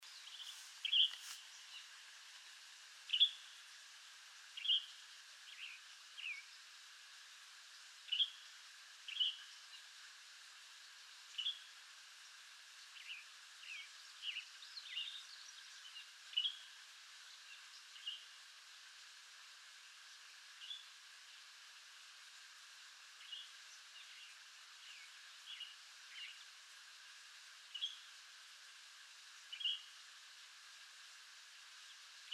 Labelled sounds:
Western Tanager (Piranga ludoviciana)
- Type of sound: song
- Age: adult
- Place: Lower Penstemon CG, South Hills, Idaho, United States
- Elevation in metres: 2000
- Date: 2018-06-12 19:18
- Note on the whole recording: evening calling with a little song/song phrases mixed in